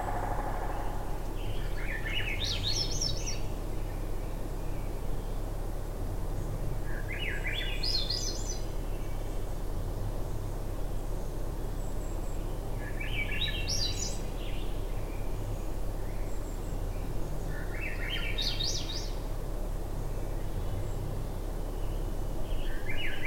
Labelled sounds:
Swainson's Thrush (Catharus ustulatus)
- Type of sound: song